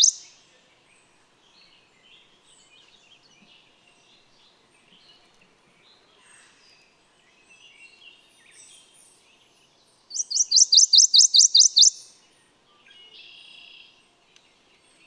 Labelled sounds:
Prothonotary Warbler (Protonotaria citrea)